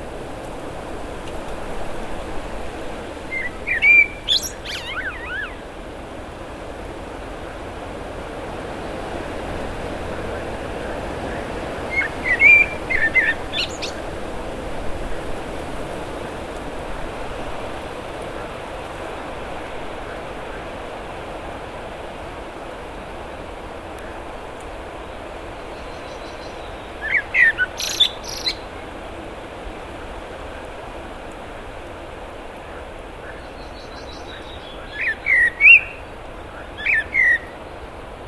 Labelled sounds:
Common Blackbird (Turdus merula)
- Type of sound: song